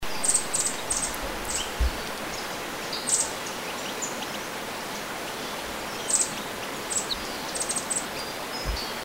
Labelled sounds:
Grey-headed Canary-flycatcher (Culicicapa ceylonensis)
- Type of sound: call
- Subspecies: calochrysea
- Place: Jungle Lore Birding Lodge, Pangot, Uttarakhand, India
- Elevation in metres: 2000
- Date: 2011-03-03
- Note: forest edge habitat at the edge of town